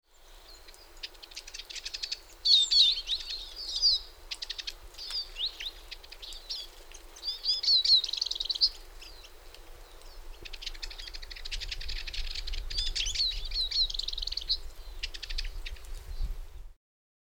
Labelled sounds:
Eurasian Siskin (Spinus spinus)
- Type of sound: call, song
- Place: Gmina Lipowiec Kościelny, mławski, mazowieckie, Poland
- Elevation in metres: 170
- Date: 2017-03-06 11:30